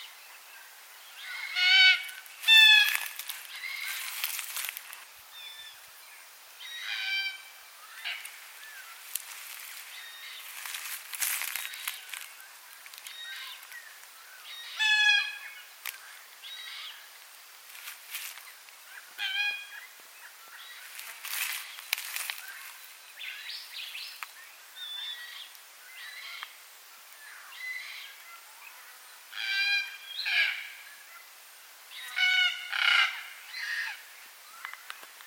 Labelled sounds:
Red-tailed Black Cockatoo (Calyptorhynchus banksii)
- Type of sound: call